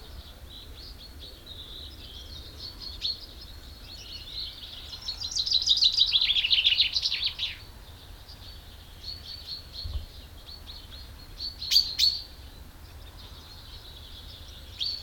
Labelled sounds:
Common Chaffinch (Fringilla coelebs)